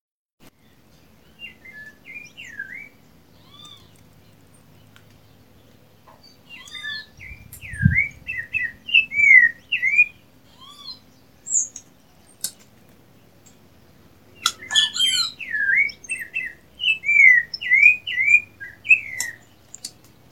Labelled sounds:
Rufous-bellied Thrush (Turdus rufiventris)
- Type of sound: song
- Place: Irati, Irati, Paraná, Brazil
- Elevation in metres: 900
- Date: 2018-11-03 15:00